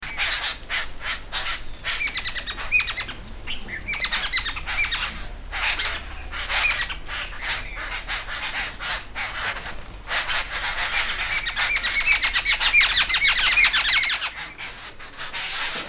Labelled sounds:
Jungle Babbler (Argya striata)
- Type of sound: call
- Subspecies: sindiana
- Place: gir national park gujarat india, India
- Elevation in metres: 160
- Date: 2013-01-27 18:00
- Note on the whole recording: A group of about 20 birds feeding calls